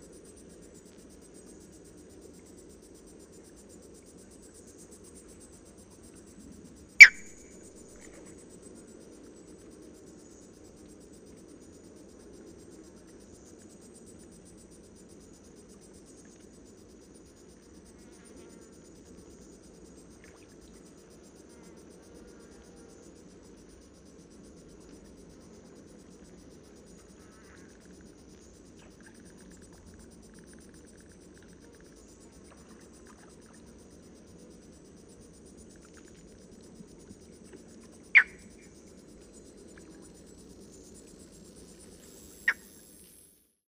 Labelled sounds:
Green Heron (Butorides virescens)
- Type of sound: call